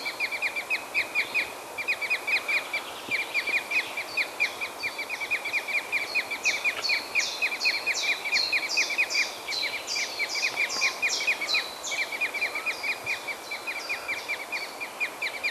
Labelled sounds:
Red Crossbill (Loxia curvirostra)
- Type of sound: call